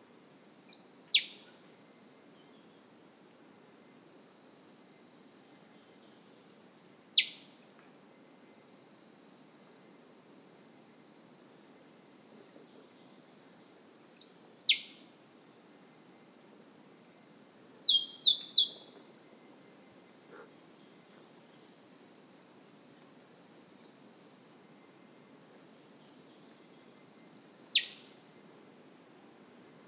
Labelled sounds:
Smoky Robin (Peneothello cryptoleuca)
- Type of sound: call